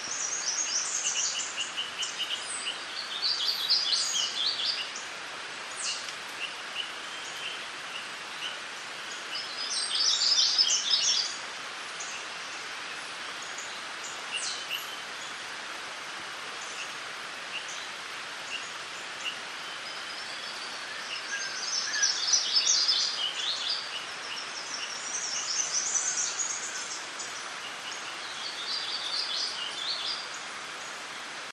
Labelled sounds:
Brown-capped Vireo (Vireo leucophrys)
- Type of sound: song